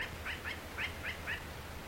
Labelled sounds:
Northern Mountain Cacique (Cacicus leucoramphus)
- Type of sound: song
- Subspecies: leucoramphus
- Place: PNN Chingaza, sector Palacio, Colombia
- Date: 2005-07-07 7:57